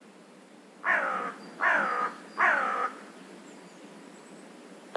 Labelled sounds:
Carrion Crow (Corvus corone)
- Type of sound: call
- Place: Neuburg-Schrobenhausen (near Neuburg), Oberbayern, Bayern, Germany
- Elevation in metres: 380
- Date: 2015-03-26 10:30